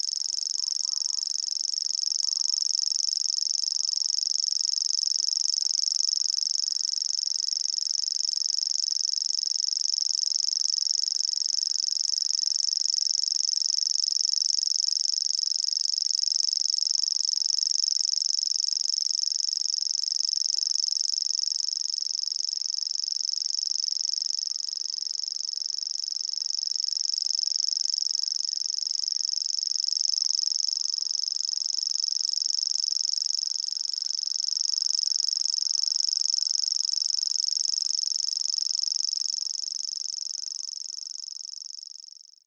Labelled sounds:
Common Grasshopper Warbler (Locustella naevia)
- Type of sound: song